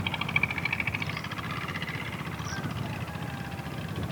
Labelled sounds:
Western Yellow Wagtail (Motacilla flava)
- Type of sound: call, flight call
- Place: Cabanas de Tavira (near Cabanas), Tavira, Faro, Portugal
- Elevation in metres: 0
- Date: 2019-08-26 12:14